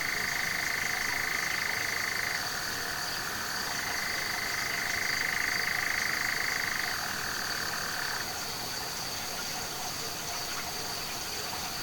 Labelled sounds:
European Nightjar (Caprimulgus europaeus)
- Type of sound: song